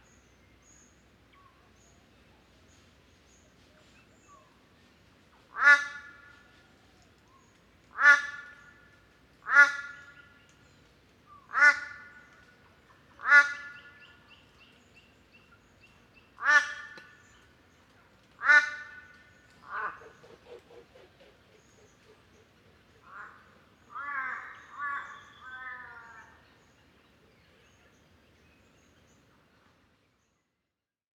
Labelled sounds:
Torresian Crow (Corvus orru)